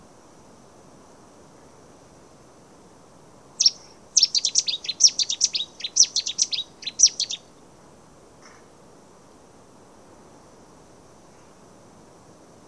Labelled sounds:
Cetti's Warbler (Cettia cetti)
- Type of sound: song
- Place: Cahore Marsh, Ireland
- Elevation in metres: 0
- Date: 2022-04-23 19:00